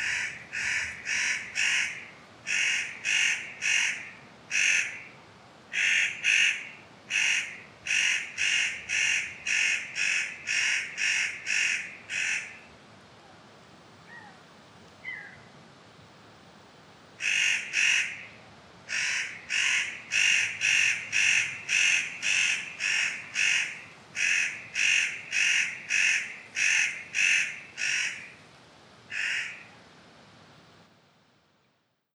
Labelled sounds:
Spotted Nutcracker (Nucifraga caryocatactes)
- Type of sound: call